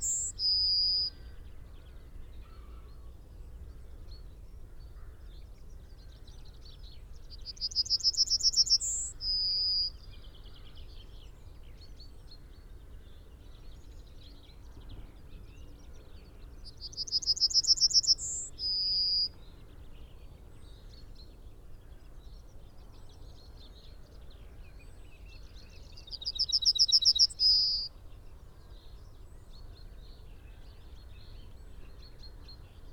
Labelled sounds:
Yellowhammer (Emberiza citrinella)
- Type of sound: song